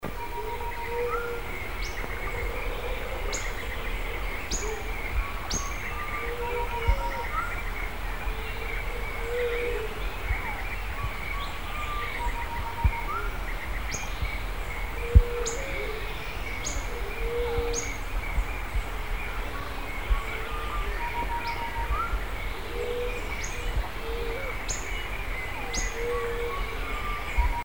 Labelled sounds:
Yellow-olive Flatbill (Tolmomyias sulphurescens)
- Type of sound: call
- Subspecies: exortivus
- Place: Reserva Los Besotes_Vereda Los Besotes (Cerro Los Besotes), municipio Valledupar, Cesar, Colombia
- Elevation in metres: 470
- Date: 2001-05-23 07:00